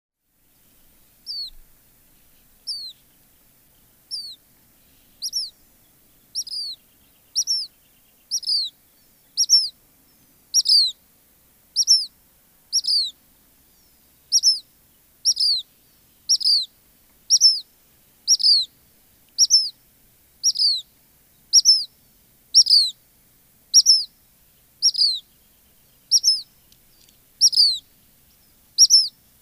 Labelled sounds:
Black Phoebe (Sayornis nigricans)
- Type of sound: song
- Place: Monument Rd and nearby trails, Tijuana River Valley, San Diego, California, United States
- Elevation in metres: 10
- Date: 2019-07-11 06:56